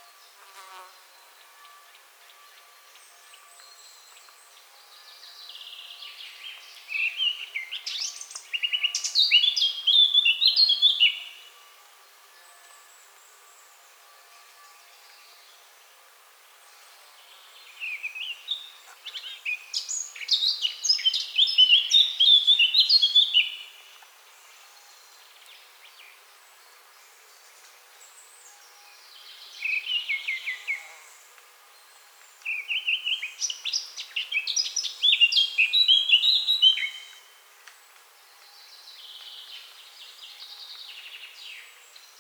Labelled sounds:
Eurasian Blackcap (Sylvia atricapilla)
- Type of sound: song